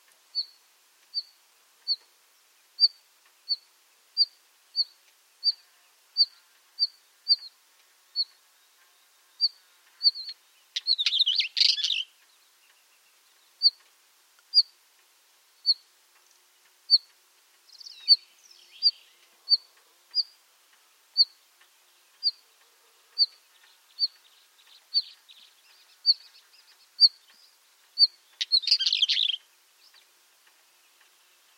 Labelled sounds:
Northern Wheatear (Oenanthe oenanthe)
- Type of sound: call, song
- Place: Hasvik, Finnmark, Norway
- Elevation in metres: 300
- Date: 2008-06-30 09:30